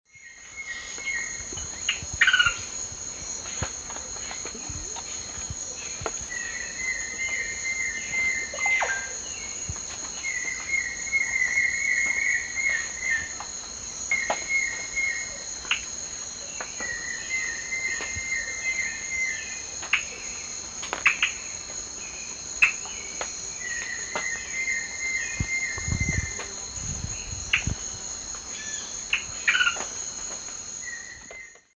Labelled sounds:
Rusty-fronted Tody-Flycatcher (Poecilotriccus latirostris)
- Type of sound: call, song
- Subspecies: caniceps
- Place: Pastaza: Kapawi area, left bank Río Pastaza, Ecuador
- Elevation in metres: 250
- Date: 2001-01-14